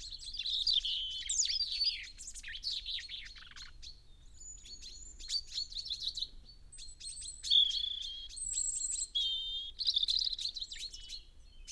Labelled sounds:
European Robin (Erithacus rubecula)
- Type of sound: song